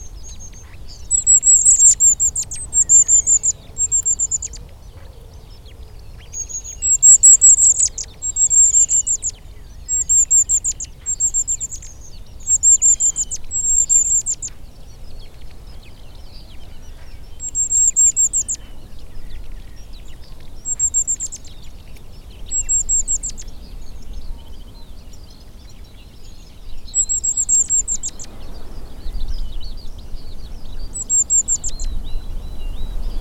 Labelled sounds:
Long-tailed Tit (Aegithalos caudatus)